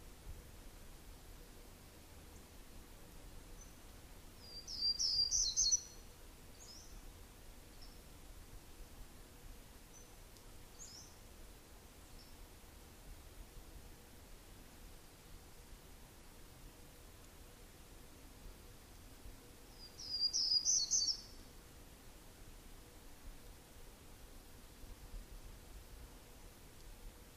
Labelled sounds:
Townsend's Warbler (Setophaga townsendi)
- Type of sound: song